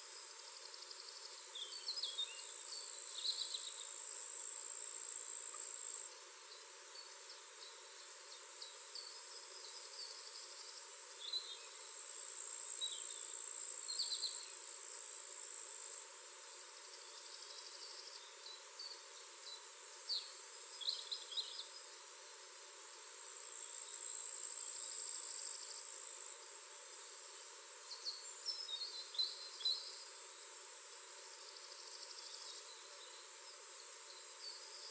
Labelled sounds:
European Robin (Erithacus rubecula)
- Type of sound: song